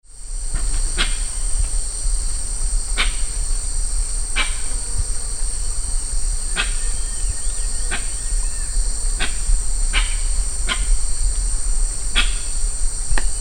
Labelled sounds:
Pale-winged Trumpeter (Psophia leucoptera)
- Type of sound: call
- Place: ARCC, Madre de Dios, Peru
- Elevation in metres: 150
- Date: 2009-07-29 12:25
- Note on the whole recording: Several at antswarm, nervous with my presence